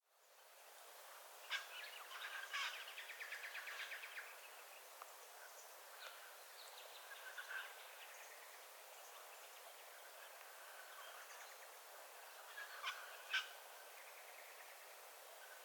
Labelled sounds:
Red Wattlebird (Anthochaera carunculata)
- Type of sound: call
- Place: Mount Remarkable National Park (near Wilmington), South Australia, Australia
- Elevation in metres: 450
- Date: 2013-07-13 11:00
- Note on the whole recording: A group (small colony?), making various raucous and staccato calls. Recording was amplified and shortened a bit, some noise removed. Intervals were not shortened. Habitat: eucalypt forest along a gorge